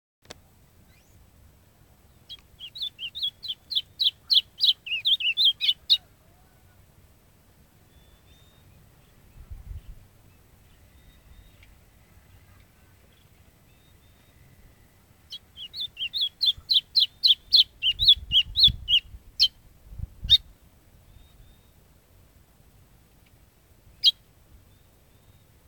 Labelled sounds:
White-throated Seedeater (Sporophila albogularis)
- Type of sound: song
- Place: Caatinga do Riacho grande-Pão de Açúcar-AlagoasBrasil, Brazil
- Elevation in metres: 1100
- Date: 2012-04-10 8:40